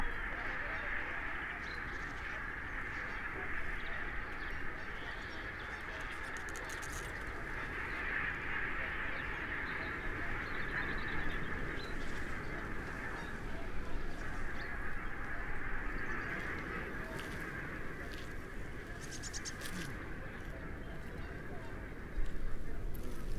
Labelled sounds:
Barnacle Goose (Branta leucopsis)
- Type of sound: call
- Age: adult
- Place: Caerlaverock WWT, Dumfriesshire, Scotland, United Kingdom
- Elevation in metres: 10
- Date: 2022-01-29 15:47